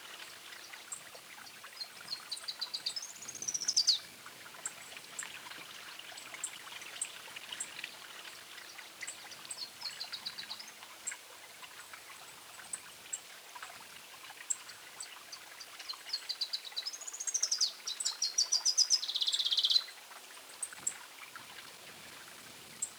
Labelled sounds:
Black-crested Warbler (Myiothlypis nigrocristata)
- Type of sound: call, song
- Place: Via Nevado del Ruiz, Manizales, Caldas, Colombia
- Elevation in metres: 3550
- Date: 2022-08-07 12:40
- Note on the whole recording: DCB 855-4, natural and after play-back